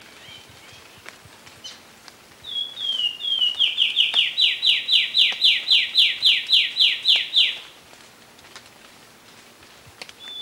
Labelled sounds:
Riverbank Warbler (Myiothlypis rivularis)
- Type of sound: song
- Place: Ubatuba - Folha Seca road, Sao Paulo, Brazil
- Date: 2004-07-23 06:30
- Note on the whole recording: ID certainty 100%. (Archiv. tape 322 side B track 31 seq. A)